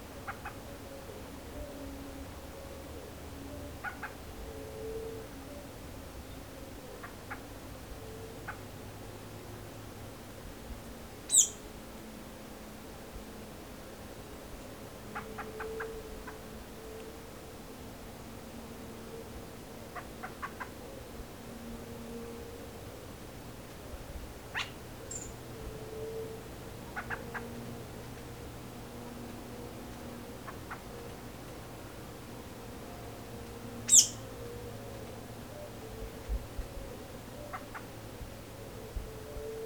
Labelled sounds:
Rufous-bellied Thrush (Turdus rufiventris)
- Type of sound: call